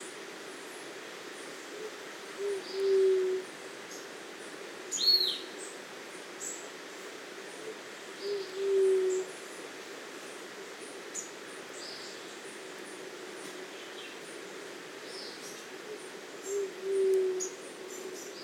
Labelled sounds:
Bridled Quail-Dove (Geotrygon mystacea)
- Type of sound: song
- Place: near Praslin, St Lucia
- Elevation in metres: 20
- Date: 2005-07-17 09:00